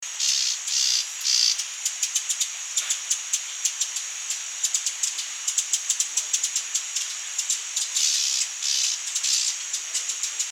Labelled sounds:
Riverside Wren (Cantorchilus semibadius)
- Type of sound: call
- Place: Esquinas lodge, Piedras Blancas NP, Puntarenas, Costa Rica
- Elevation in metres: 260
- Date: 2016-12-12 13:18